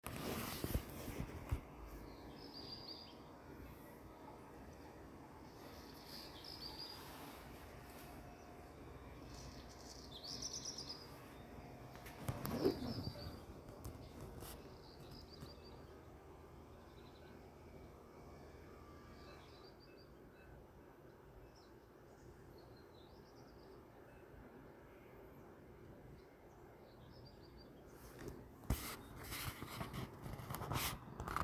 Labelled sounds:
Black Redstart (Phoenicurus ochruros)
- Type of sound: song
- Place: Villnöß, Autonome Provinz Bozen - Südtirol, Trentino-Alto Adige, Italy
- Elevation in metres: 1300
- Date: 2023-09-20 07:39